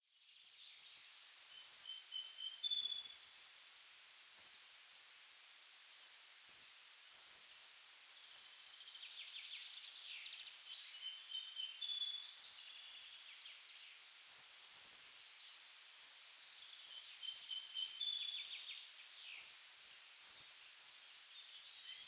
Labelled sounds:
Ortolan Bunting (Emberiza hortulana)
- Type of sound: song
- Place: Gmina Bojanowo (near Gościejewice), rawicki, wielkopolskie, Poland
- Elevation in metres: 100
- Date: 2019-06-16 09:48
- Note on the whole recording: Countryside, edge of a forest, high pass filter 2400 Hz 12 dB, ZOOM H1n